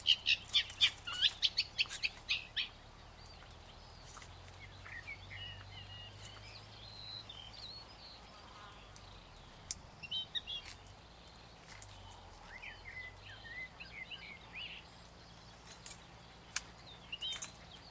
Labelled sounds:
Eurasian Reed Warbler (Acrocephalus scirpaceus)
- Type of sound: song